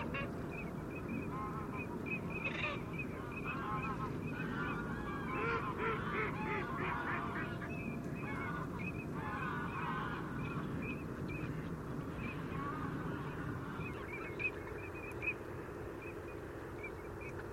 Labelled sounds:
Greylag Goose (Anser anser)